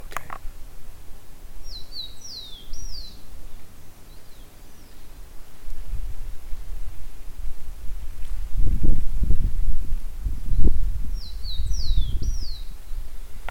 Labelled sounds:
Rufous-collared Sparrow (Zonotrichia capensis)
- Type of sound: song
- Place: Savegre Valley, Costa Rica
- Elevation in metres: 2200
- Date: 2018-03-04 09:30